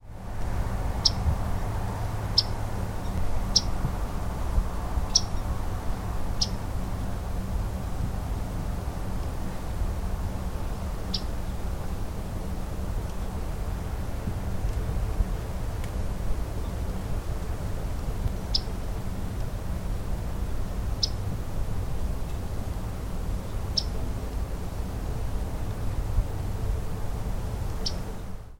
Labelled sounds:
Myrtle Warbler (Setophaga coronata)
- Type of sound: call
- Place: Little Egg Harbor Township, Ocean County, New Jersey, United States
- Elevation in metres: 0
- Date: 2019-01-04 10:30
- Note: Yellow-rumped "Myrtle" Warbler calling from cedar at the edge of the marsh on Great Bay Boulevard